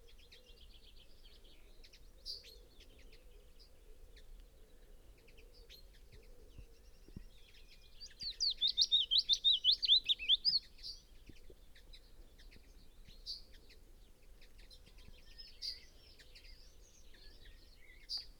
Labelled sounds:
Willow Warbler (Phylloscopus trochilus)
- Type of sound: song